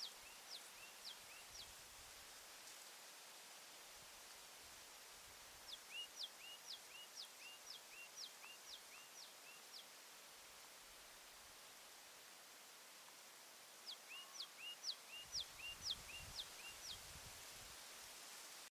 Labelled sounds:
Great Tit (Parus major)
- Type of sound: song